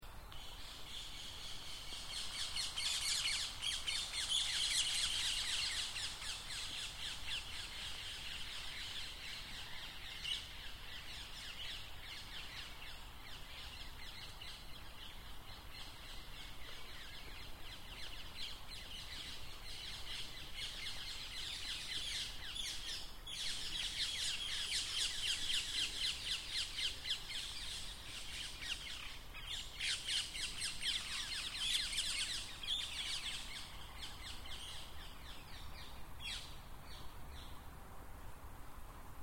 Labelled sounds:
Rose-ringed Parakeet (Psittacula krameri)
- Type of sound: call
- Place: Drievliet, Rijswijk, ZH, Netherlands
- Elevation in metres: -3
- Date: 2009-07-14 21:30
- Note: The dominant sound in the parklands of The Hague these days